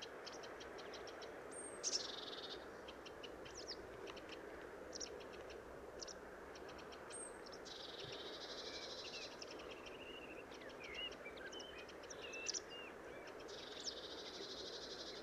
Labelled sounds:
Western Yellow Wagtail (Motacilla flava)
- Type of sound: flight call